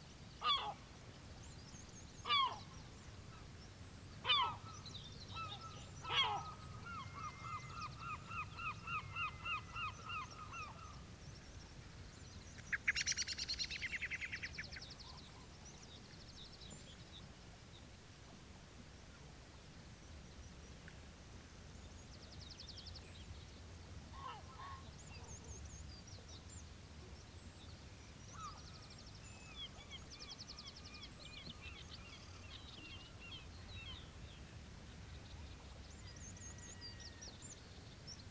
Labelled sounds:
European Herring Gull (Larus argentatus)
- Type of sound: flight call